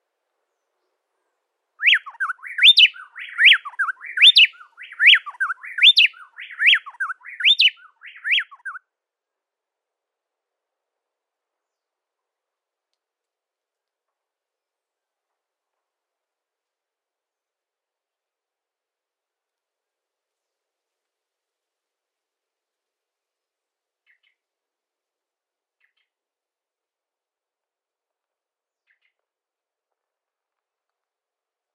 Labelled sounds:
Plain-tailed Wren (Pheugopedius euophrys)